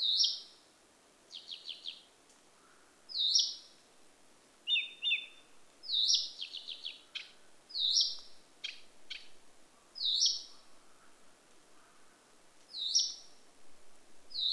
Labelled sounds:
Blyth's Reed Warbler (Acrocephalus dumetorum)